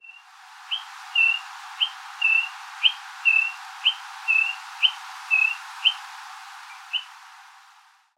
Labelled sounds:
Greater Honeyguide (Indicator indicator)
- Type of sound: call
- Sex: male
- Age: adult
- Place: City of Matlosana (near Klerksdorp), Southern DC, North West, South Africa
- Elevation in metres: 1300
- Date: 2021-10-16 15:00
- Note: Calling from top of tall, dead tree on the outskirts of town